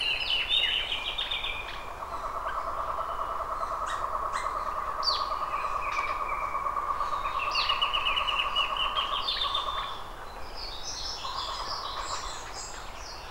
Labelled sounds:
Slaty-tailed Trogon (Trogon massena)